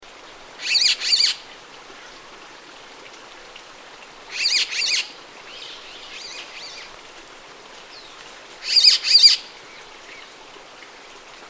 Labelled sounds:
Dwarf Jay (Cyanolyca nanus)
- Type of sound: call
- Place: Cerro San Felipe, Oaxaca, Mexico
- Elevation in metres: 2900
- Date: 2015-03-30 15:00